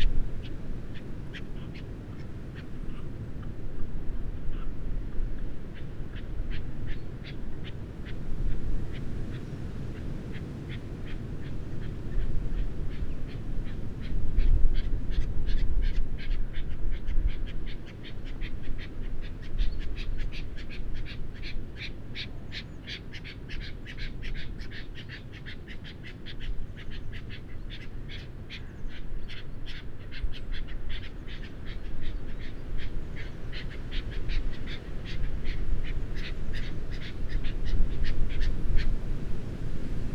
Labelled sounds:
Red-legged Partridge (Alectoris rufa)
- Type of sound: call